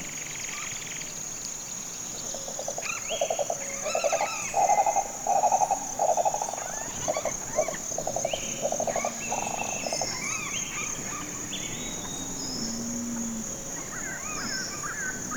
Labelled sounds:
Green Ibis (Mesembrinibis cayennensis)
- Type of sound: song